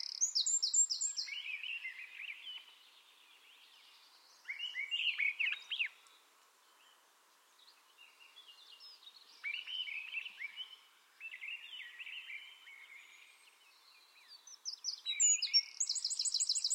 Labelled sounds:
Mistle Thrush (Turdus viscivorus)
- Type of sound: song